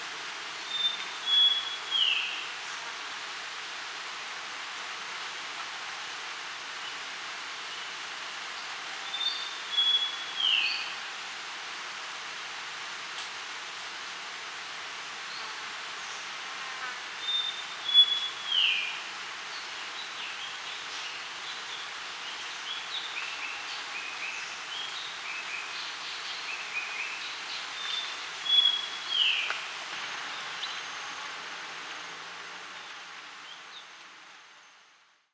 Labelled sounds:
Black-winged Cuckooshrike (Lalage melaschistos)
- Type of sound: song